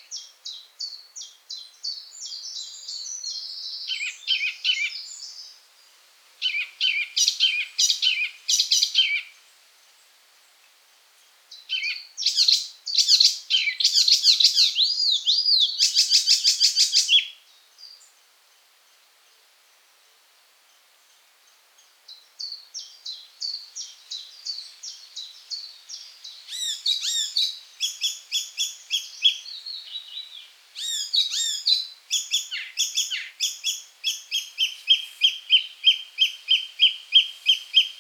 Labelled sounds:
Icterine Warbler (Hippolais icterina)